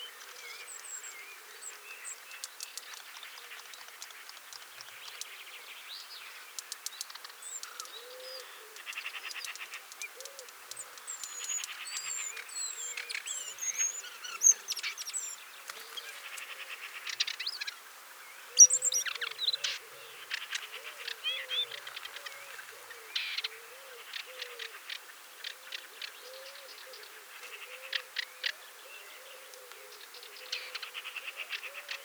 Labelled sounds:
Dartford Warbler (Curruca undata)
- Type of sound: call
- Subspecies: undata
- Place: Parque Natural Sierra de Andujar, Spain
- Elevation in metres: 550
- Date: 2014-04-05 7:00
- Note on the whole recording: Female softly calling at first, male approaches and with spreaded wings and tail low on the ground circles around the female, softly singing and eventually mating